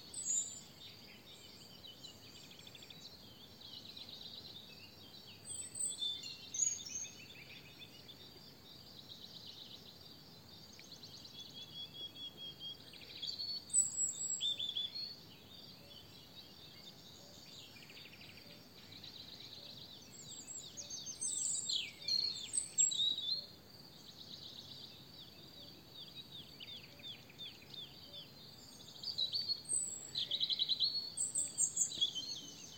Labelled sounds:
European Robin (Erithacus rubecula)
- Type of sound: song